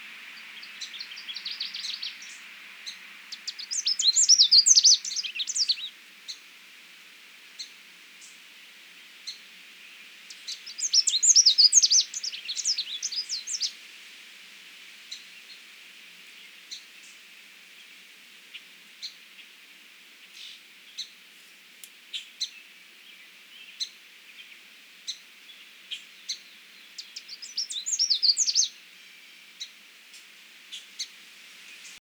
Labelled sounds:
Canada Warbler (Cardellina canadensis)